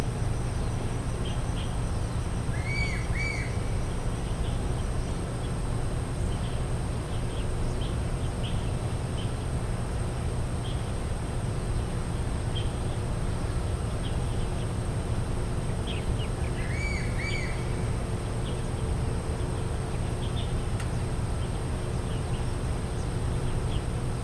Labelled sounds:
Crested Serpent Eagle (Spilornis cheela)
- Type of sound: song
- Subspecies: hoya
- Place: Taiwan, Tainan City
- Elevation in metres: 50
- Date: 2017-09-09 09:06